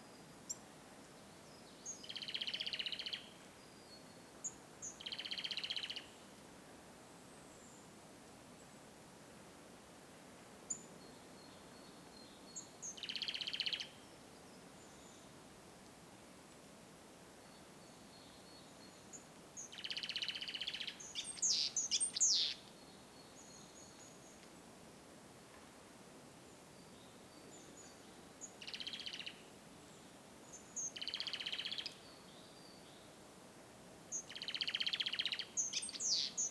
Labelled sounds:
Willow Tit (Poecile montanus)